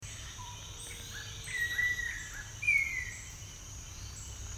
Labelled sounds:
Rufous Mourner (Rhytipterna holerythra)
- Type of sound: song
- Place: PNN Los Katíos (sector Sautatá), Riosucio, Chocó, Colombia
- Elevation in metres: 10
- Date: 2018-01-29 08:30